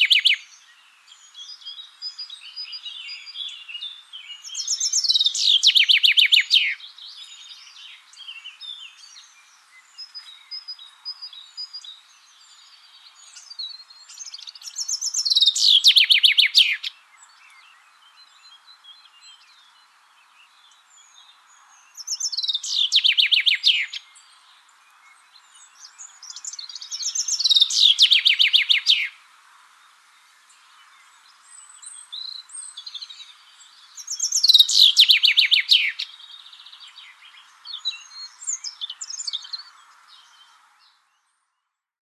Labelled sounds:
Common Chaffinch (Fringilla coelebs)
- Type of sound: song